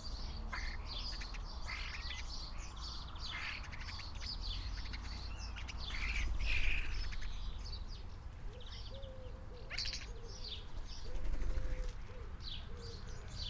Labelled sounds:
Common Starling (Sturnus vulgaris)